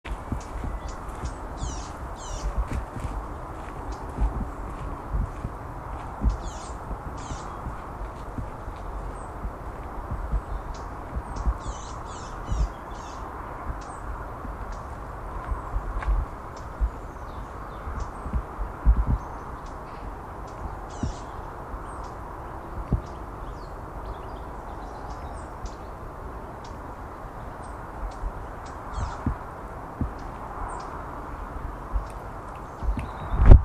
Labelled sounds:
Eurasian Blackcap (Sylvia atricapilla)
- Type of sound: call
- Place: parque del alamillo, sevilla, andalucía, Spain
- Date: 2014-10-25